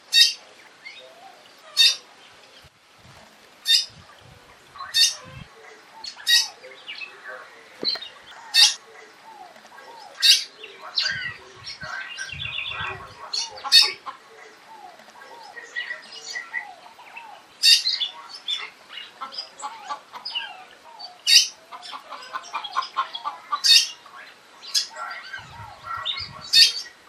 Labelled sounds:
Pale Baywing (Agelaioides fringillarius)
- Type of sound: call
- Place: Sítio Pau Preto, Potengi-CE, Ceará, Brazil
- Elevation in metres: 550
- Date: 2019-01-05 12:50